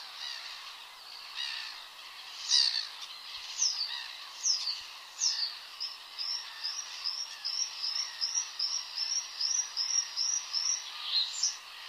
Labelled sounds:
Bluethroat (Luscinia svecica)
- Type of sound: song